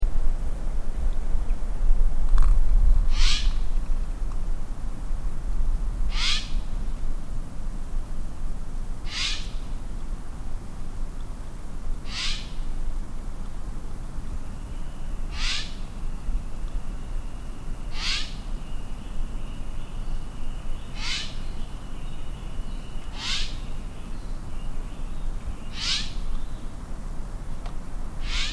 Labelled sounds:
Black-collared Jay (Cyanolyca armillata)
- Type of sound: call
- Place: La Sofia road, Sucumbios, Ecuador
- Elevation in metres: 2440
- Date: 2012-01-17 08:16